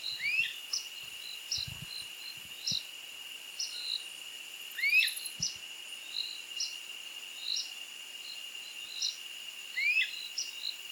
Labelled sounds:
Great Crested Flycatcher (Myiarchus crinitus)
- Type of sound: song
- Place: Bahía Drake, Provincia de Puntarenas, Costa Rica
- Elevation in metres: 20
- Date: 2020-01-19 16:30